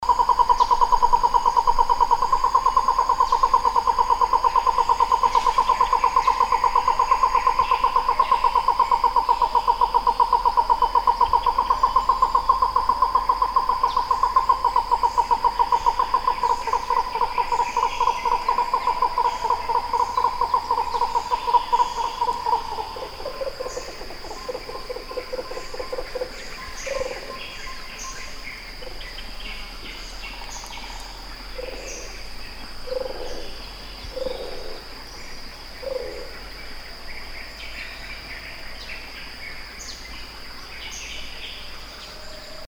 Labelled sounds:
Great Blue Turaco (Corythaeola cristata)
- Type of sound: song
- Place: Rondo Retreat garden and nearby trail system, Kakamega Forest, Kakamega County, Kenya
- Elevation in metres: 1600
- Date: 2018-11-22 16:32